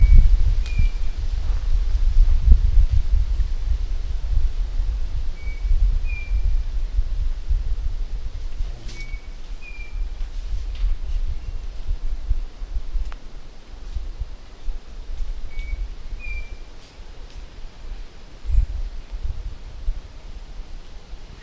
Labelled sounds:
Striped Cuckoo (Tapera naevia)
- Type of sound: call
- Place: Taltapanca, Apaneca, Ahuachapan, El Salvador
- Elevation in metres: 1120
- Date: 2013-04-05 12:00
- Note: recording in a shaded coffee plantation, bird making two notes